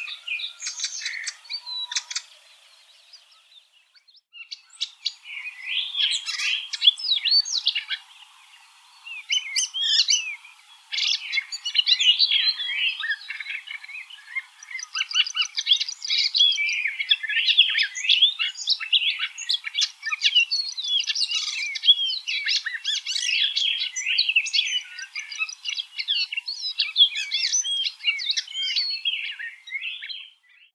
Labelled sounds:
Icterine Warbler (Hippolais icterina)
- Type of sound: song